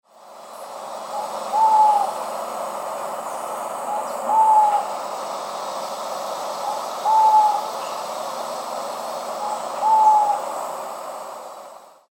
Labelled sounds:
Purple Quail-Dove (Geotrygon purpurata)
- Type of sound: song
- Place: Esmeraldas: Awacachi Biological Corridor, Río Tululví area, Ecuador
- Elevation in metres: 320